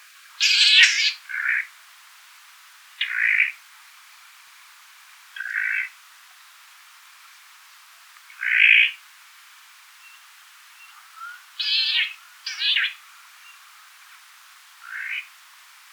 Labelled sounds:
Crimson-breasted Shrike (Laniarius atrococcineus)
- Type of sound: call
- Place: Klerksdorp, Southern DC, North West, South Africa
- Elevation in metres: 1400
- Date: 2019-06-12 08:30
- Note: Again a different call from these birds